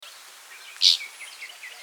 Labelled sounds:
Dickcissel (Spiza americana)
- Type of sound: flight call
- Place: Corpus Christi, Nueces County, Texas, United States
- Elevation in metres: 10
- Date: 2014-04-27 14:22
- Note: The flatulent flight call of a Dickcissel